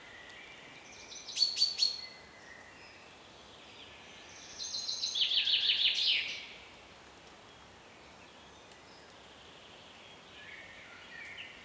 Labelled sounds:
Common Chaffinch (Fringilla coelebs)
- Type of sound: song